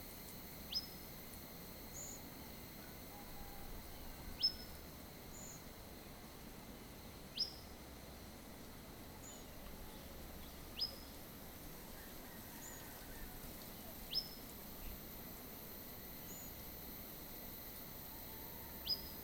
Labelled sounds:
Cardinal Myzomela (Myzomela cardinalis)
- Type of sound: call